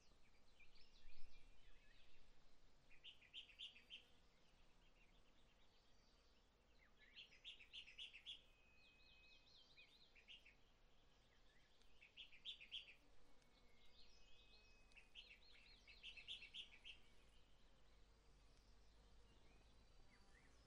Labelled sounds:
Collared Finchbill (Spizixos semitorques)
- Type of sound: song